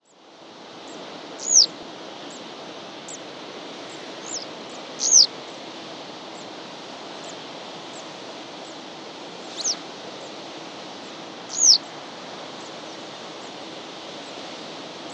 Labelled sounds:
Western Yellow Wagtail (Motacilla flava)
- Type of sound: call
- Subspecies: iberiae
- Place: Lagoa de San Pedro ( Porto do Son), A Coruña, Galicia, Spain
- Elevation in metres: 10
- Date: 2022-04-13 13:30